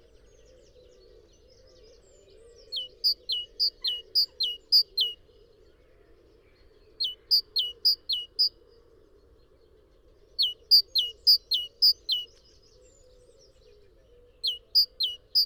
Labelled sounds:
Great Tit (Parus major)
- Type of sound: song